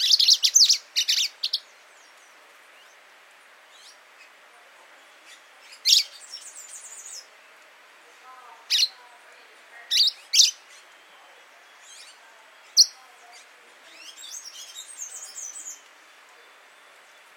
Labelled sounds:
Orange-fronted Yellow Finch (Sicalis columbiana)